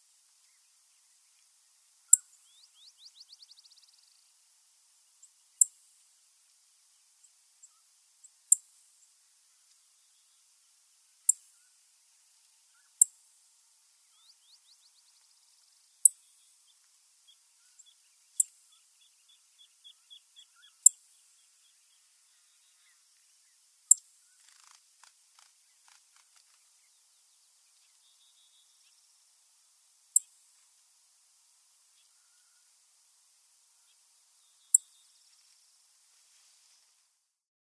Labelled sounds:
Black-chinned Sparrow (Spizella atrogularis)
- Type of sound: call